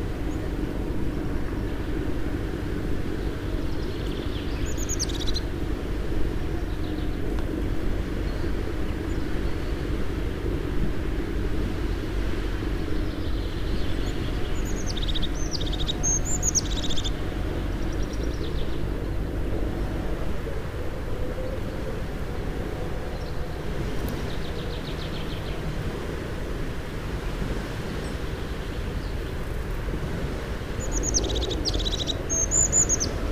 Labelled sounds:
European Crested Tit (Lophophanes cristatus)